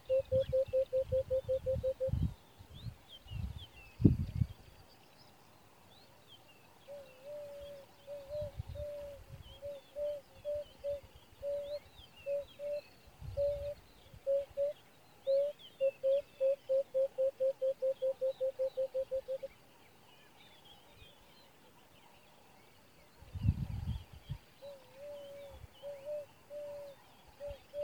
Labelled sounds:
Emerald-spotted Wood Dove (Turtur chalcospilos)
- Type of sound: song